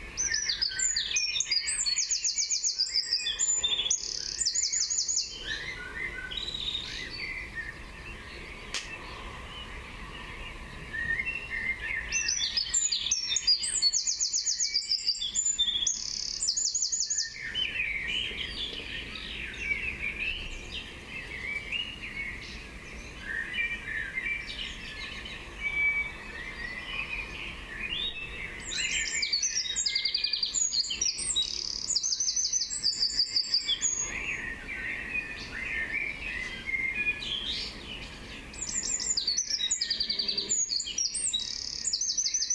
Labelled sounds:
Eurasian Wren (Troglodytes troglodytes)
- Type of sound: song